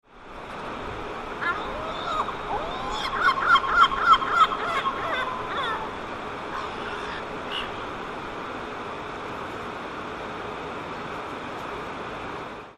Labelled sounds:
Lesser Black-backed Gull (Larus fuscus)
- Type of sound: call, long call
- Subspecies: graellsii
- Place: United Kingdom Bromley-by-Bow, London, United Kingdom
- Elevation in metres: 6
- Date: 2008-12-11 08:30